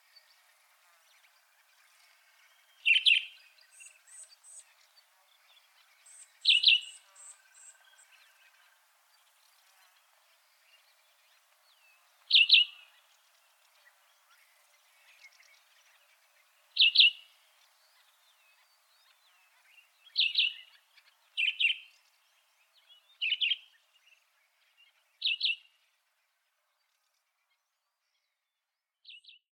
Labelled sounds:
Yellow-throated Bush Sparrow (Gymnoris superciliaris)
- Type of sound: call